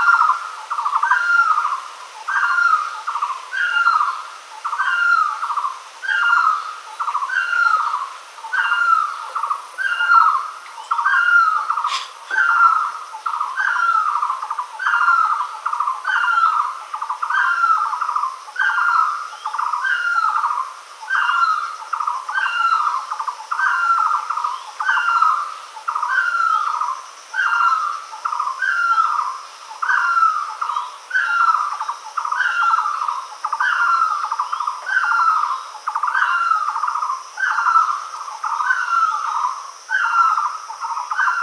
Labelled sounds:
Great Barbet (Psilopogon virens)
- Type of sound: song